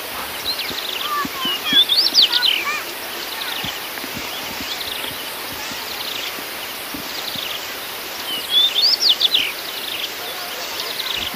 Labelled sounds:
Jerdon's Bush Chat (Saxicola jerdoni)
- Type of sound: song